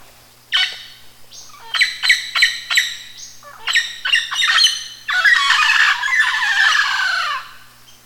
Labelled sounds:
Southern Mealy Amazon (Amazona farinosa)
- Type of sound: Song?
- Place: Cerro Pirre, Darien, Panama
- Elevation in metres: 1550
- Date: 2000-12-28